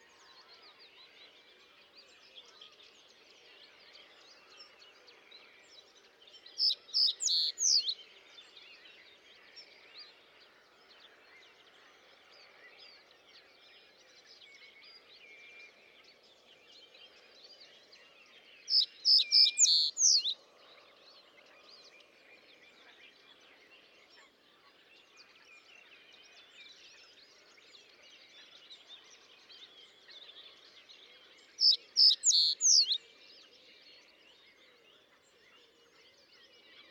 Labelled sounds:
Common Reed Bunting (Emberiza schoeniclus)
- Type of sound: song